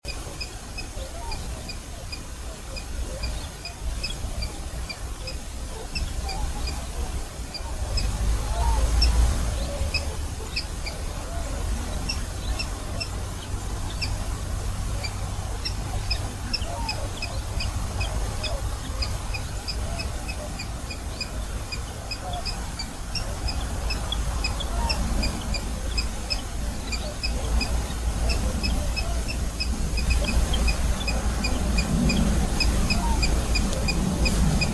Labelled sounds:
Brown-cheeked Rail (Rallus indicus)
- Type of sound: call
- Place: Usop Marsh, Gangjin, Jeollanam-do, South Korea
- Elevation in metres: 0
- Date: 2014-12-07 11:30
- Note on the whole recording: Recorded using LG Optimus smartphone; edited using Audacity to remove background noise and increase volume. Two Brown-cheeked Rails were heard counter-calling to one another in a drainage ditch along the Usop swamp. One of the rails was briefly observed in the dense vegetation; both rails can be heard on the recording. Vegetation was dried reeds and grasses in a shallow drainage ditch with slow-moving water. Gangjin Bay and Usop swamp to the east, harvested agricultural land to the west